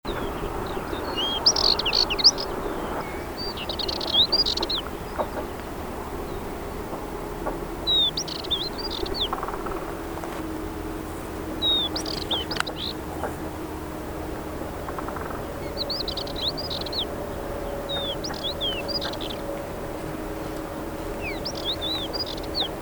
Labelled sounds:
Spectacled Warbler (Curruca conspicillata)
- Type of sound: song
- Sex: male
- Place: Telões, Vila Pouca de Aguiar, Vila Real, Portugal
- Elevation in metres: 1000
- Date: 2016-06-10 11:30